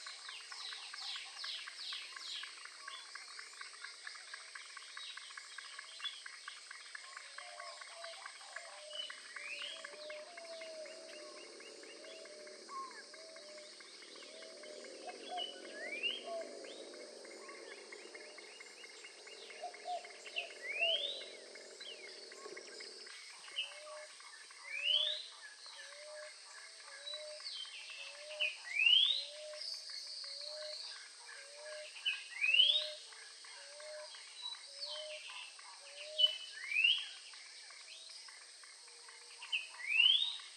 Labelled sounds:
Cinnamon-bellied Saltator (Saltator grandis)
- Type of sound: song